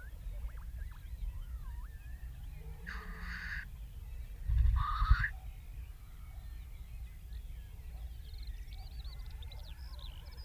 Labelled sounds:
Black Grouse (Lyrurus tetrix)